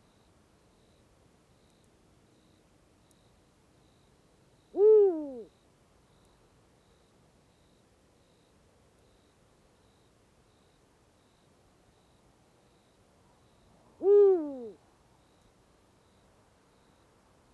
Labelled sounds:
Eurasian Eagle-Owl (Bubo bubo)
- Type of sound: song